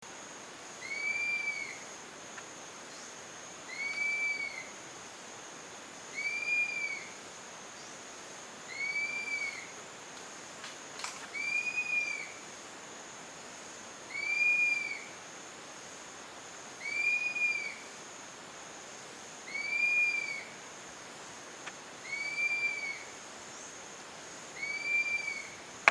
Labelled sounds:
Dusky-capped Flycatcher (Myiarchus tuberculifer)
- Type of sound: aproximadamente alarm call
- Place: Porto Estrela, Mato Grosso, Brazil
- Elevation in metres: 300
- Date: 2017-03-05 07:00